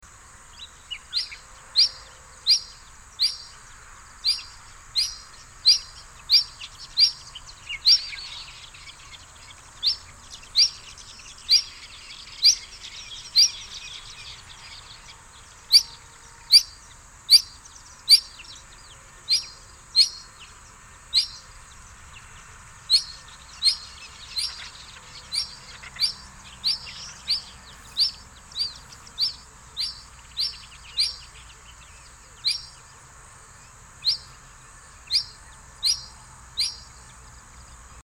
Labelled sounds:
White-faced Whistling Duck (Dendrocygna viduata)
- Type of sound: alarm call, call
- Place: Kamfinsa Area, Copperbelt Province, Zambia
- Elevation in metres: 1200
- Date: 2023-02-19
- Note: with ducklings